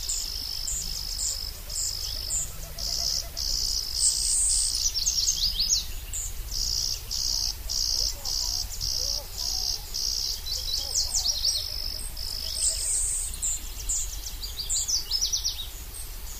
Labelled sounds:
Clay-colored Sparrow (Spizella pallida)
- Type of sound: song